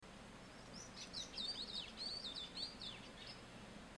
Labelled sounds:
Rufous-banded Honeyeater (Conopophila albogularis)
- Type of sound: call
- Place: Rum Jungle, Coomalie Shire, Northern Territory, Australia
- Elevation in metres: 90
- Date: 2017-04-16 07:00
- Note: Sounds like two birds calling in the early morning... possibly Dusky Myzomela